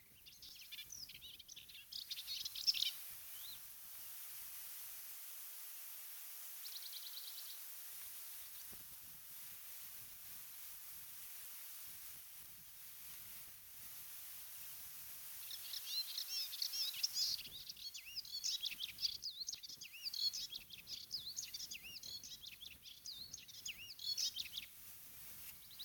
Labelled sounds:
Melodious Warbler (Hippolais polyglotta)
- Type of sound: song